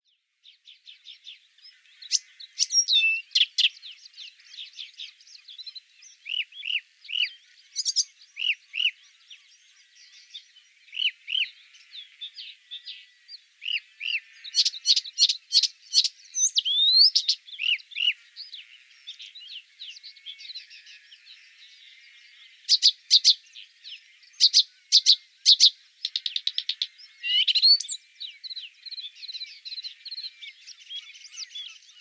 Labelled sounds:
Blyth's Reed Warbler (Acrocephalus dumetorum)
- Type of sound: song
- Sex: male
- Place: De Tuintjes, Texel, North Holland, Netherlands
- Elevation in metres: 0
- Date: 2021-06-09 06:30
- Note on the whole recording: zelfde vogel als op XC654181